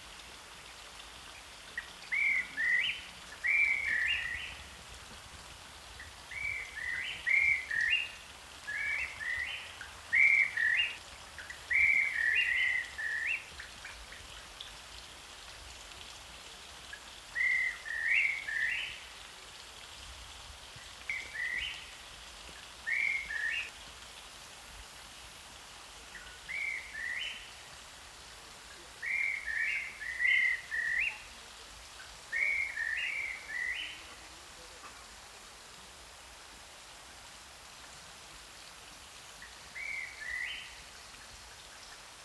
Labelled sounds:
Dusky Nightjar (Antrostomus saturatus)
- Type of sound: song